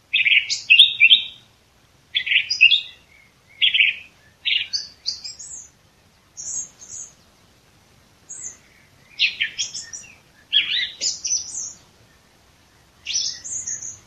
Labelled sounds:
Song Thrush (Turdus philomelos)